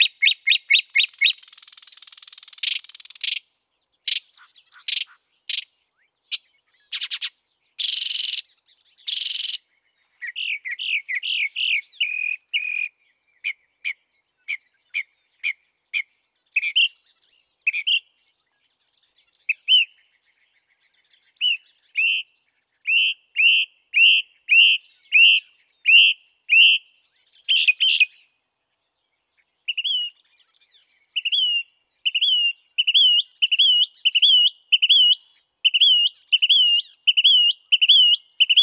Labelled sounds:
Northern Mockingbird (Mimus polyglottos)